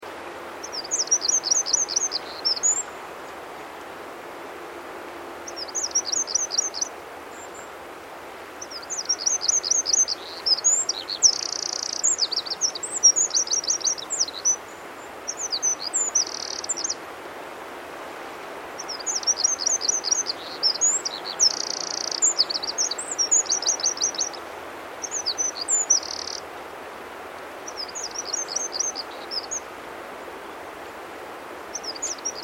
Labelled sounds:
Eurasian Wren (Troglodytes troglodytes)
- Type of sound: song, subsong
- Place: Enseada de Espiñeiro, Arousa, Pontevedra, Galicia, Spain
- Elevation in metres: 0
- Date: 2021-07-17 09:00